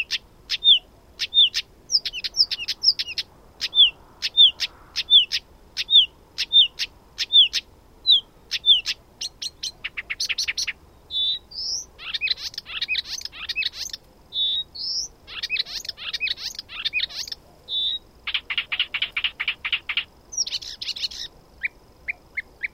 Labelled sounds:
Blyth's Reed Warbler (Acrocephalus dumetorum)
- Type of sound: song